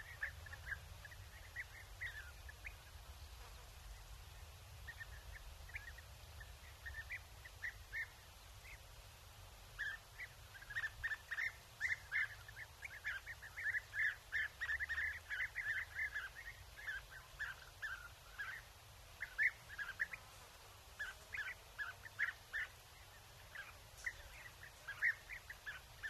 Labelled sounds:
European Bee-eater (Merops apiaster)